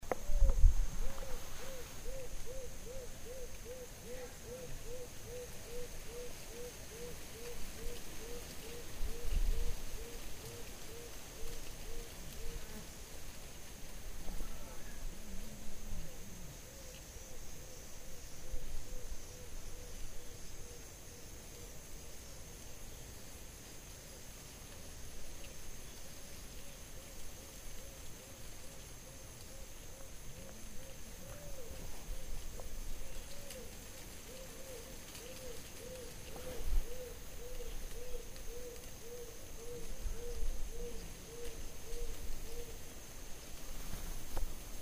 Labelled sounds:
Purple-capped Fruit Dove (Ptilinopus ponapensis)
- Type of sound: song
- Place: Sol South, Truk (Chuuk), Micronesia
- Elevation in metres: 400
- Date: 2009-04-08 16:00